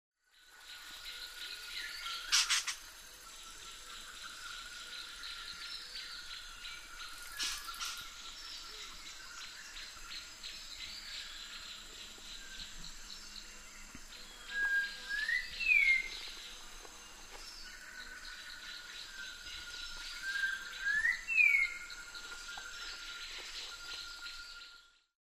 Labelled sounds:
Fire-crested Alethe (Alethe castanea)